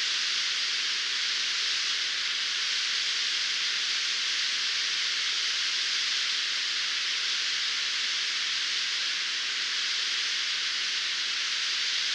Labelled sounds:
Brambling (Fringilla montifringilla)
- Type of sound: call